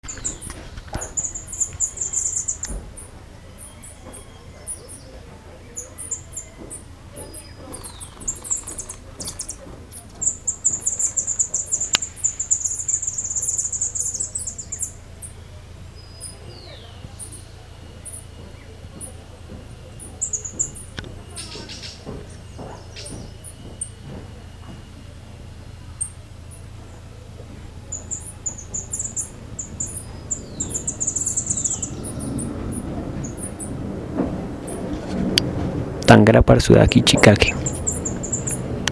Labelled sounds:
Flame-faced Tanager (Tangara parzudakii)
- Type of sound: call, song
- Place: Parque Chicaque, Cundinamarca, Colombia
- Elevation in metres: 2600
- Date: 2014-06-08 11:00